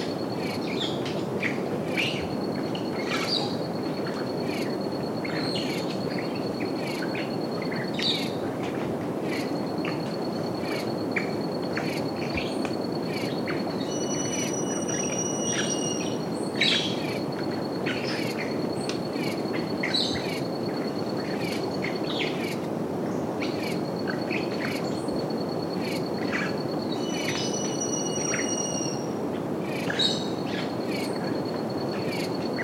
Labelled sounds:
Red-bellied Grackle (Hypopyrrhus pyrohypogaster)